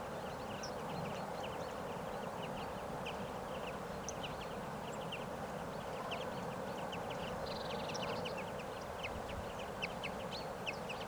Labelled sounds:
Yellowhammer (Emberiza citrinella)
- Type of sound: flight call
- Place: Carolles, Manche, Normandie, France
- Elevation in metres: 40
- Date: 2021-11-07 08:30